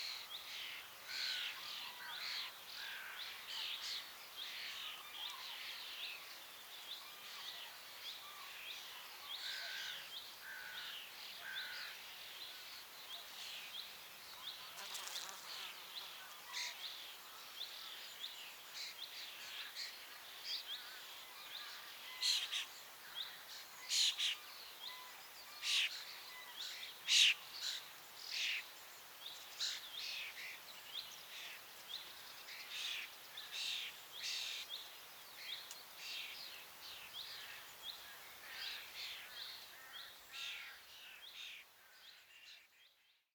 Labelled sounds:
Common Starling (Sturnus vulgaris)
- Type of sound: begging call